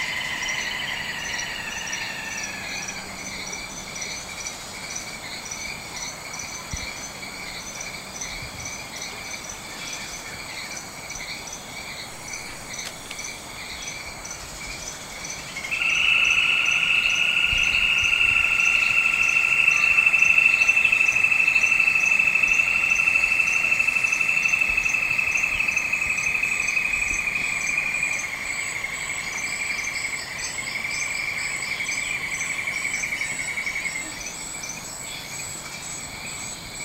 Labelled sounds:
Black-banded Crake (Laterallus fasciatus)
- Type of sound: song